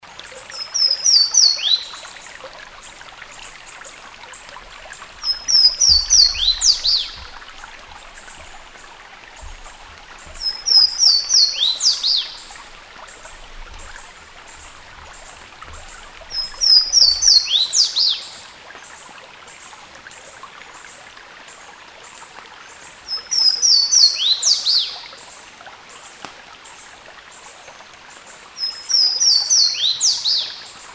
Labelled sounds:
Swainson's Warbler (Limnothlypis swainsonii)
- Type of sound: song
- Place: Schoolhouse Gap Trail, Great Smoky Mountains National Park, Tennessee, United States
- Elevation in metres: 500
- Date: 2012-05-23
- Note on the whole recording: First male on territory about 100 meters from the trail head in thick Rhododendron next to the creek. Possibly same male as last year